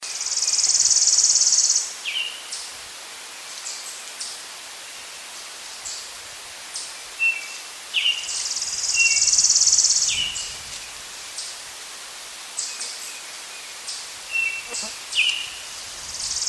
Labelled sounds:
Worm-eating Warbler (Helmitheros vermivorum)
- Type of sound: song
- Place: Brinton Brook Sanctuary, Croton, New York, United States
- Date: 2015-05-10 15:45